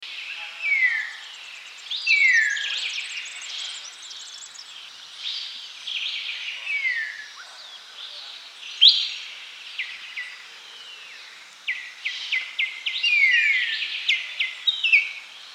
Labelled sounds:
Red-winged Starling (Onychognathus morio)
- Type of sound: call
- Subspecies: morio
- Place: Ebb & Flo area, Wilderness National Park, South Cape DC, Western Cape, South Africa
- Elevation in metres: 20
- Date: 2019-11-15 16:51